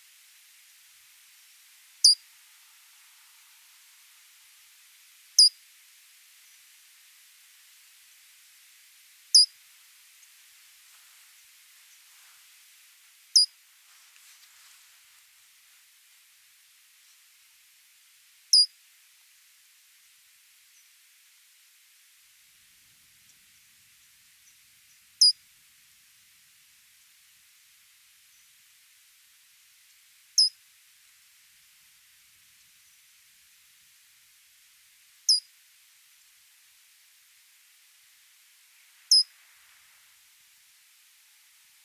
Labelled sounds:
White-bearded Helmetcrest (Oxypogon lindenii)
- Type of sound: song